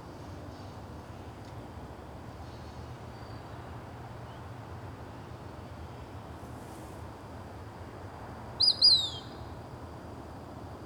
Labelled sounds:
Mississippi Kite (Ictinia mississippiensis)
- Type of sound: call